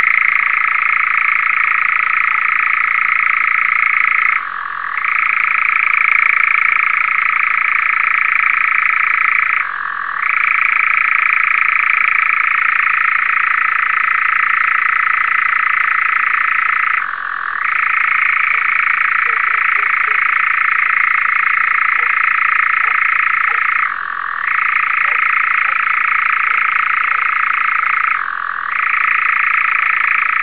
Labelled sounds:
European Nightjar (Caprimulgus europaeus)
- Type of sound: song